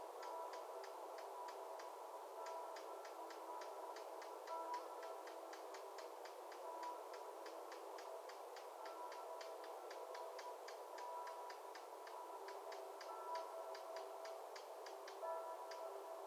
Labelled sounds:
Eurasian Blackcap (Sylvia atricapilla)
- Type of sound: call